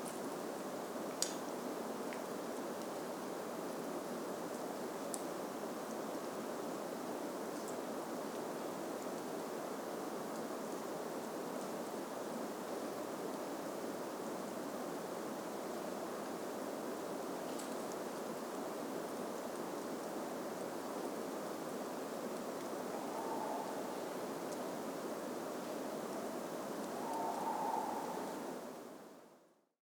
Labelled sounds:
Tawny Owl (Strix aluco)
- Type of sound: song